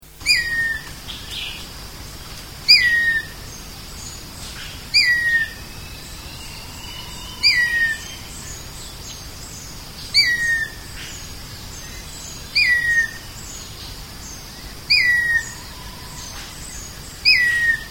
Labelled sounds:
Rufous-tailed Attila (Attila phoenicurus)
- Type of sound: call
- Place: Parque do Zizo, Sao Paulo State, Brazil
- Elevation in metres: 630
- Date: 2005-11-18 7:00